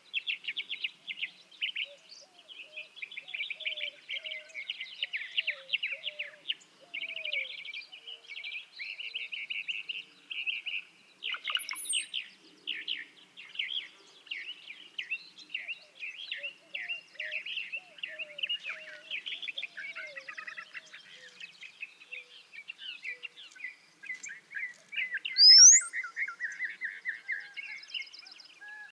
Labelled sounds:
Brown-headed Cowbird (Molothrus ater)